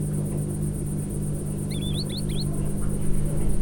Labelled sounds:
Green Sandpiper (Tringa ochropus)
- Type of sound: nocturnal flight call
- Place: Ferrol (cerca de Narón), A Coruña, Galicia, Spain
- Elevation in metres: 10
- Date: 2021-07-22 00:05